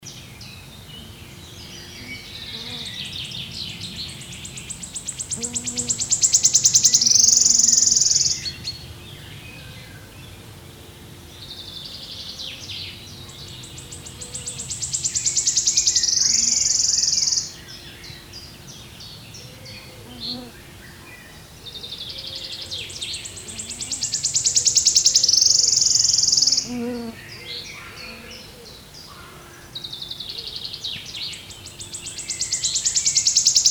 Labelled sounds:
Wood Warbler (Phylloscopus sibilatrix)
- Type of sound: song
- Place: Sweden Hallands Väderö, Sweden
- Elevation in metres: 5
- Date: 2010-05-28 06:30